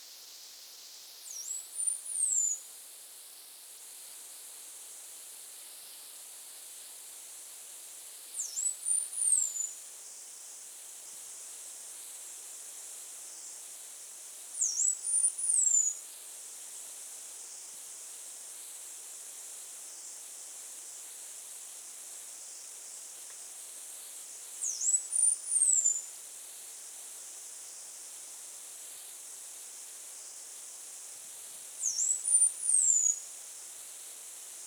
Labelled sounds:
Half-collared Sparrow (Arremon semitorquatus)
- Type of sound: song
- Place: Rio Mambucaba, Angra dos Reis, Rio de Janeiro, Brazil
- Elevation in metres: 20
- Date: 1997-06-10 12:15
- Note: DCB 165-10